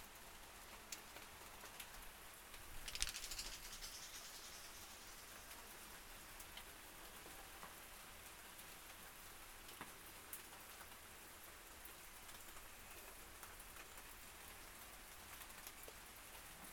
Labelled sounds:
Ameline Swiftlet (Aerodramus amelis)
- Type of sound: masl approx echo location